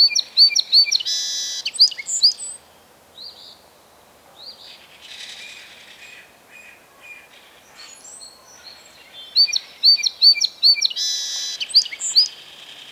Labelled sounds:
Song Sparrow (Melospiza melodia)
- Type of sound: song